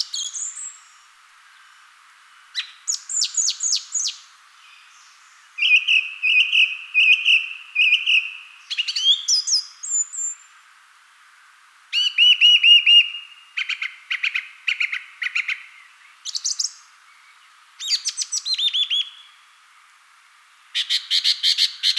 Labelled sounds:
Song Thrush (Turdus philomelos)
- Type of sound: song